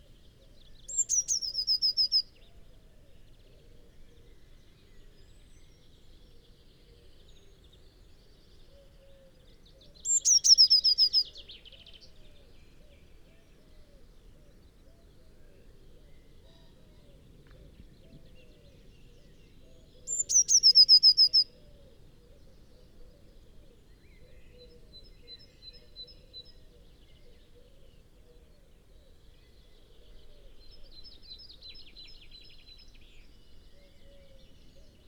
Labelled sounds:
Eurasian Blue Tit (Cyanistes caeruleus)
- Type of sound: song